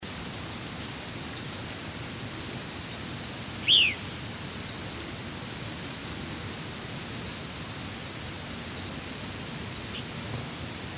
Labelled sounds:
Sierran Elaenia (Elaenia pallatangae)
- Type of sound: call
- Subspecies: pallatangae
- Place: Azuay: Cebadillas 8 km SSE Pucará, Ecuador
- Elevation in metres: 2000
- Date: 1998-11-22 06:39